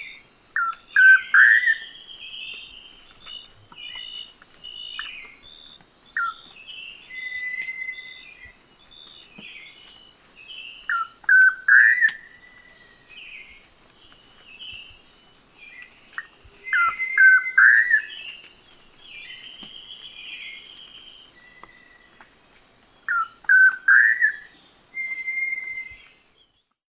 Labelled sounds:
Choco Poorwill (Nyctiphrynus rosenbergi)
- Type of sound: song